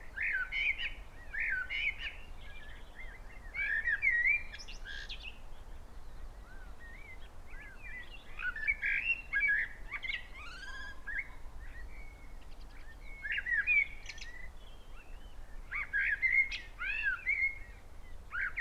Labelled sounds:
Common Blackbird (Turdus merula)
- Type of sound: song